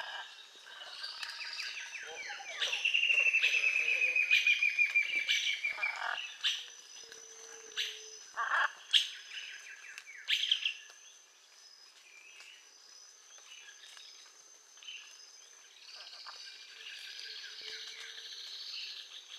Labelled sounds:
Straight-billed Woodcreeper (Dendroplex picus)